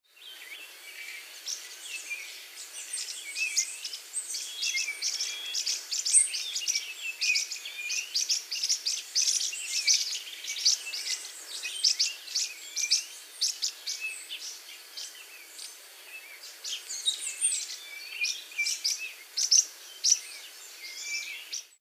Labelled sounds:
Pacific Parrotlet (Forpus coelestis)
- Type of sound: call
- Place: Mindo, Pichincha, Ecuador
- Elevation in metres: 1200
- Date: 2013-12-05 07:18
- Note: Small flock. Habitat: secondary forest, fields and gardens